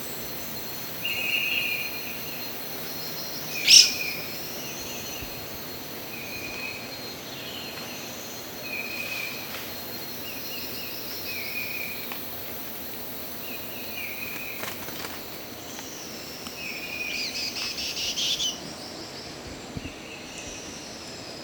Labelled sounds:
Olivaceous Flatbill (Rhynchocyclus olivaceus)
- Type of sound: call
- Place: Pipeline Road, Colón, Provincia de Colón, Panama
- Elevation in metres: 60
- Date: 2022-03-08 08:52
- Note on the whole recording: Scolding calls from a pair, probably near nest